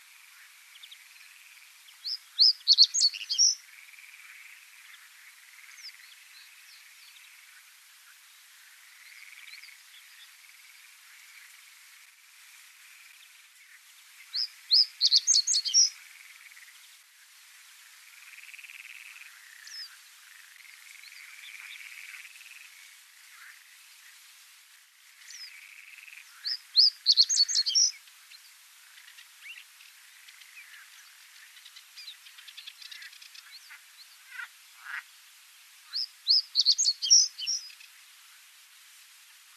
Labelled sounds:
Common Reed Bunting (Emberiza schoeniclus)
- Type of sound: song